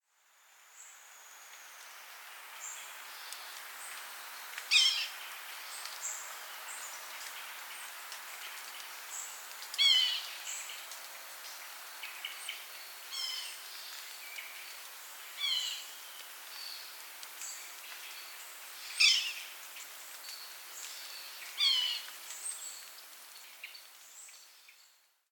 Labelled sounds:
Yellow-bellied Sapsucker (Sphyrapicus varius)
- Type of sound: call
- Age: adult
- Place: Skidaway Island, Chatham County, GA USA, United States
- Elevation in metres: 0
- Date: 2020-11-12 08:00
- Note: Winter resident flying between trees in a relatively smmall area. Some distance return calls